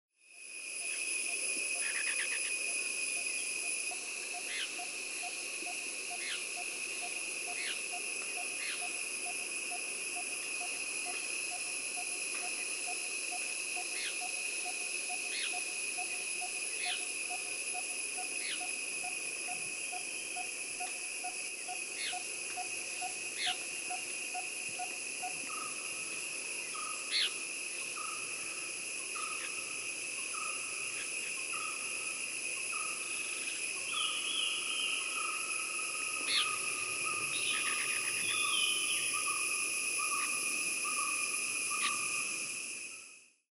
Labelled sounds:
Malabar Starling (Sturnia blythii)
- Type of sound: call
- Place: Thattekad Bird Sanctuary--Urulanthanni, Idukki County, Kerala, India
- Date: 2017-04-11 10:00